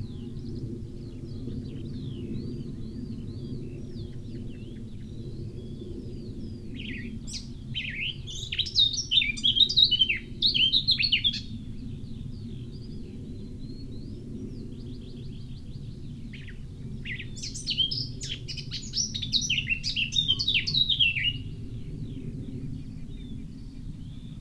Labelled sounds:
Eurasian Blackcap (Sylvia atricapilla)
- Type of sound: song